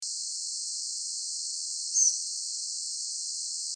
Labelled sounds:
Tree Pipit (Anthus trivialis)
- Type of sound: flight call
- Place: Lommel, Limburg, Vlaanderen, Belgium
- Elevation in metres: 10
- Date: 2018-09-14 05:34